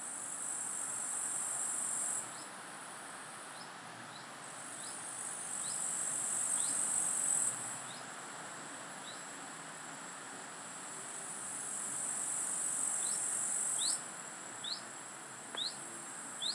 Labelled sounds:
Common Chiffchaff (Phylloscopus collybita)
- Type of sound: call